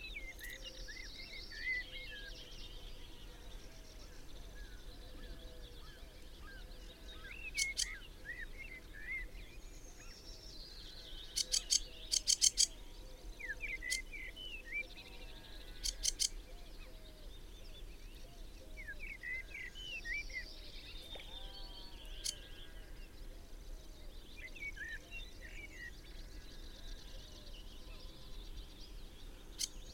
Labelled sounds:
Sedge Warbler (Acrocephalus schoenobaenus)
- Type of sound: song